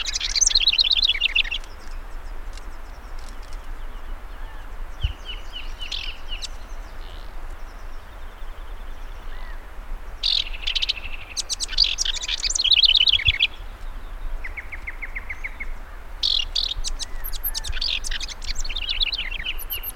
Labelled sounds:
House Wren (Troglodytes aedon)
- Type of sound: song